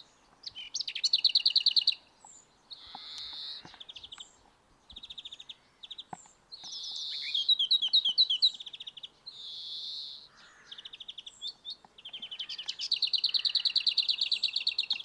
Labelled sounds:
Lesser Whitethroat (Curruca curruca)
- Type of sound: song